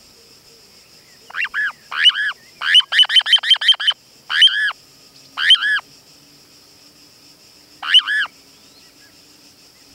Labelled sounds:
Little Ringed Plover (Charadrius dubius)
- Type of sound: call
- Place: Marcaria, Provincia di Mantova, Lombardia, Italy
- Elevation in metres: 20
- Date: 2020-07-16 20:00